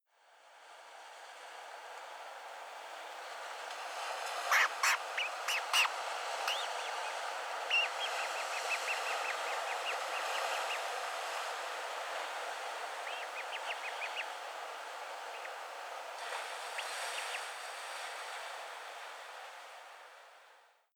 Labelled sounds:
Elliot's Storm Petrel (Oceanites gracilis)
- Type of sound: begging call, call, hatchling or nestling
- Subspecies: gracilis
- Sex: female, male
- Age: juvenile, nestling
- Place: Isla Chungungo, Chile
- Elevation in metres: 30
- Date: 2020-01-06 04:28